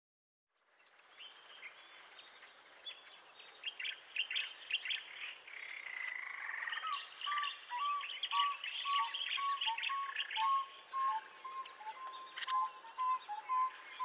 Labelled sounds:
Vieillot's Barbet (Lybius vieilloti)
- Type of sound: song
- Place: Fatick, Fatick, Senegal
- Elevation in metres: 0
- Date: 2007-01-31 08:30